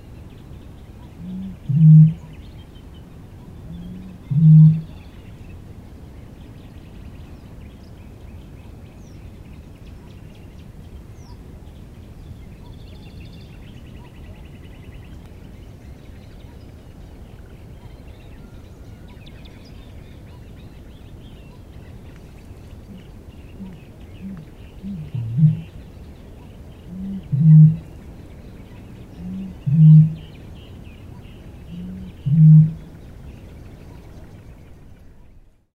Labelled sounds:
Eurasian Bittern (Botaurus stellaris)
- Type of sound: song